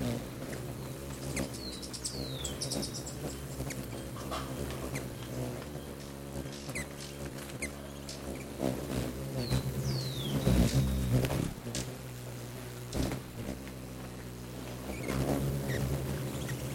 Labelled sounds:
White-booted Racket-tail (Ocreatus underwoodii)
- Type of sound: call